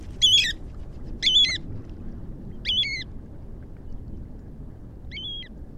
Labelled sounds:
American Golden Plover (Pluvialis dominica)
- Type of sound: alarm call, flight call
- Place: Nabor Carillo, Estado de México, Mexico
- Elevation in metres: 2200
- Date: 2016-04-10 14:00